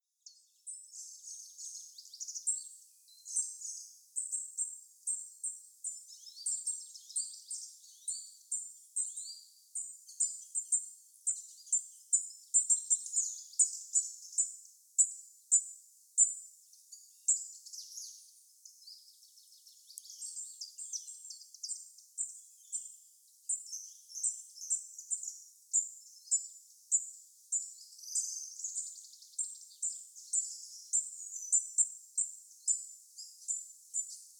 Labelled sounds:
Hawfinch (Coccothraustes coccothraustes)
- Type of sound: call
- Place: Gmina Wołów, wołowski, Województwo dolnośląskie, Poland
- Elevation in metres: 110
- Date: 2017-05-01 06:30